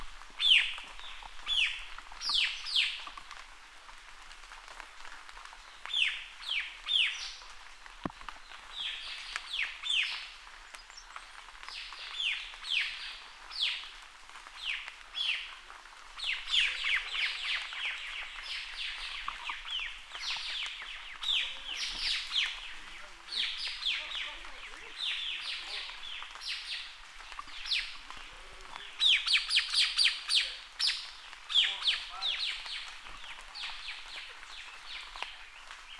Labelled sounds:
White-capped Tanager (Sericossypha albocristata)
- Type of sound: call
- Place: Napo: 'Cabañas San Isidro', 1-2 km SW Cosanga, Ecuador
- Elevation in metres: 2100
- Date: 2024-03-10 15:11